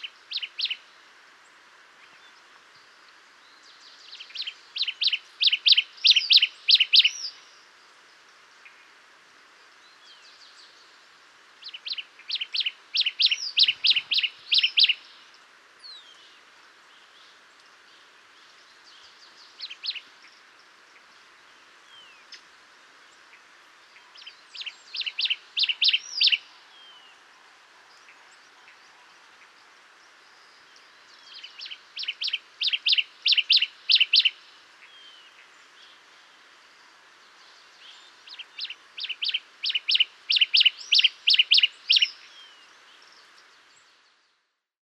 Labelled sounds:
Evergreen Forest Warbler (Bradypterus lopezi)
- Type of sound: song